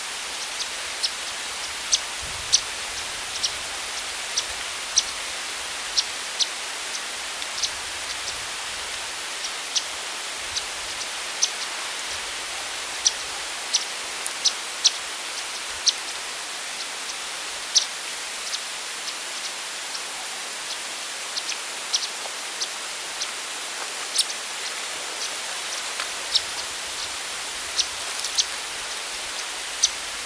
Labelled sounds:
Tickell's Leaf Warbler (Phylloscopus affinis)
- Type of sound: call